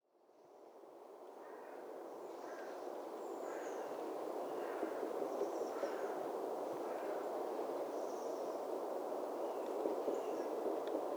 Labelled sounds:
Black Woodpecker (Dryocopus martius)
- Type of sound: call, flight call
- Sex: male
- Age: adult
- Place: Pumphusberget, Ågesta, Sweden
- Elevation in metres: 20
- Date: 2024-02-24 08:30
- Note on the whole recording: Adult male on breeding territory